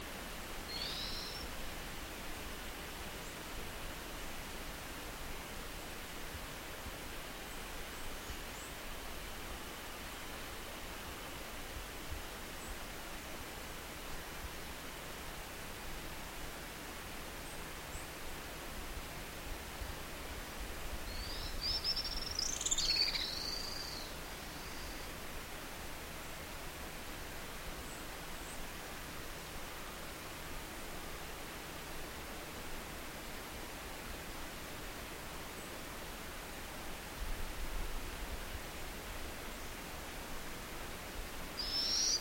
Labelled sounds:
White-banded Tyrannulet (Mecocerculus stictopterus)
- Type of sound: song
- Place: PNN Chingaza, sector Palacio, Colombia
- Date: 2005-07-05 9:51